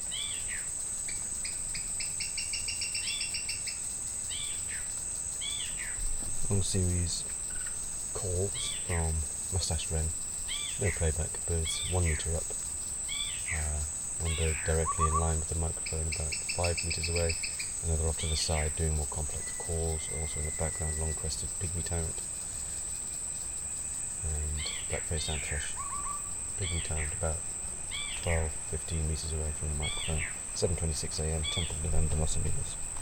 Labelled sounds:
Moustached Wren (Pheugopedius genibarbis)
- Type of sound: song